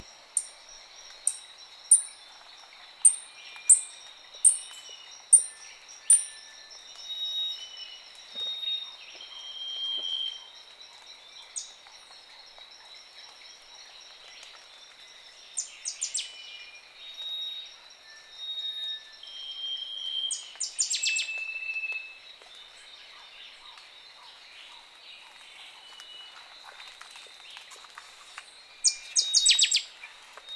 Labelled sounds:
Eastern Chat-Tanager (Calyptophilus frugivorus)
- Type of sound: call, song
- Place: Cachote, Barahona, Dominican Republic
- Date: 2012-03-20